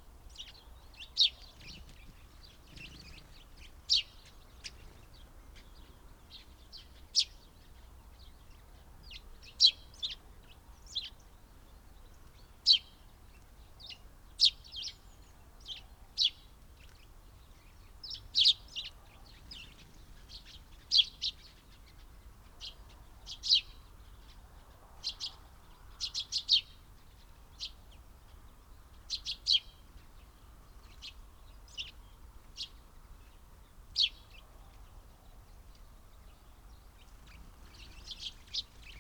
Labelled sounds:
Eurasian Tree Sparrow (Passer montanus)